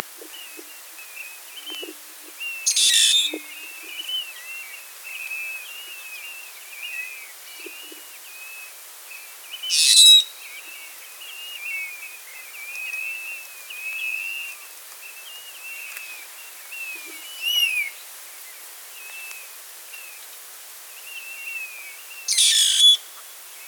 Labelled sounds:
Blue-naped Mousebird (Urocolius macrourus)
- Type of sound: call
- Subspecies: pulcher
- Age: adult
- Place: Meru National Park, Meru County, Kenya
- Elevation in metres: 650
- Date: 2024-03-09 16:58
- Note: Small flock on bushes in arid savannah. Recording amplified, wind noise below 300kHz removed, and high pass filter applied using Audacity